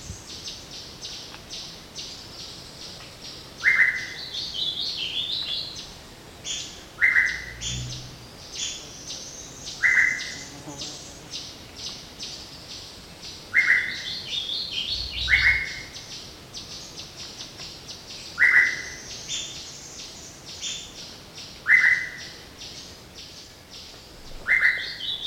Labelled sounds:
Schwartz's Antthrush (Chamaeza turdina)
- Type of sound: call